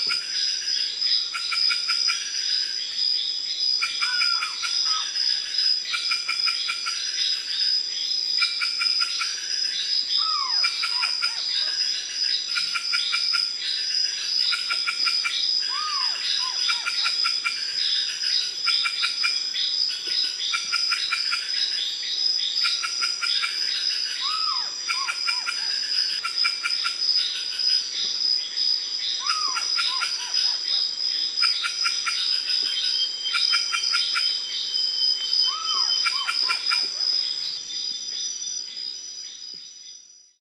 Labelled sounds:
Moluccan Owlet-nightjar (Aegotheles crinifrons)
- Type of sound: song